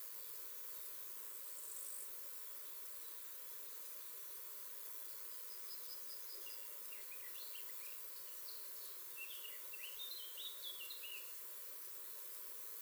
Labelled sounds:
Eurasian Blackcap (Sylvia atricapilla)
- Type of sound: song